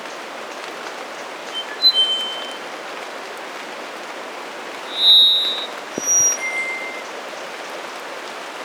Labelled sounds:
Black-faced Solitaire (Myadestes melanops)
- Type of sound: song
- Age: adult
- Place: Monteverde Cloudforest Reserve, Puntarenas, Costa Rica
- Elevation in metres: 1700
- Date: 2024-02-15 07:30